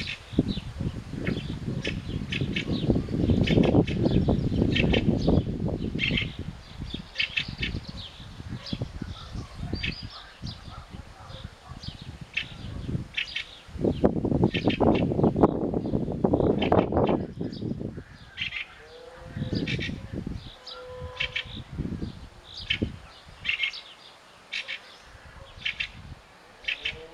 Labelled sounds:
Fieldfare (Turdus pilaris)
- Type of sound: song